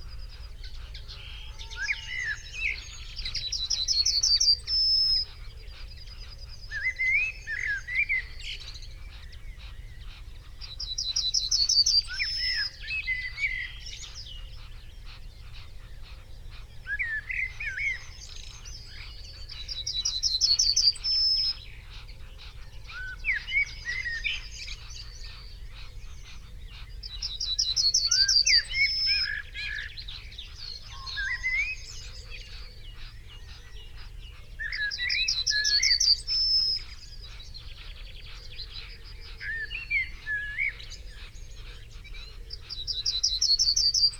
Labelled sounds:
Yellowhammer (Emberiza citrinella)
- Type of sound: song